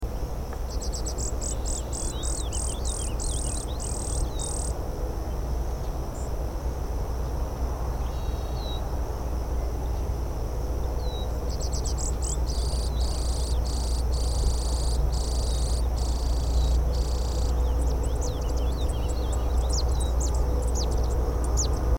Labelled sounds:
Grassland Yellow Finch (Sicalis luteola)
- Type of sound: call, song
- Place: Minatitlan, refineria de SAnta Alejandrina, Veracruz, Mexico
- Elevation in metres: 40
- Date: 2013-03-27 08:00
- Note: a male singing from of me, perched on a small dry twig